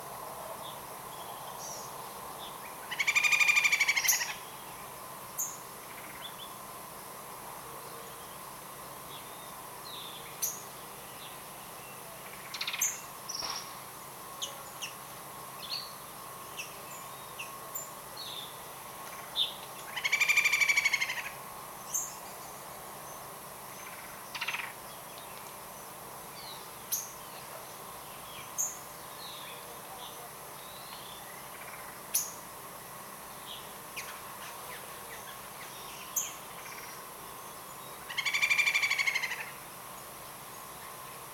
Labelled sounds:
Hook-billed Kite (Chondrohierax uncinatus)
- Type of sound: call
- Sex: female
- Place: Colibri Trail, Rio Ayampe Reserve, Manabí Province, Ecuador
- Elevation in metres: 30
- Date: 2022-01-02 09:30
- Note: About 30m away on edge of tropical deciduous forest. Male nearby and calling as well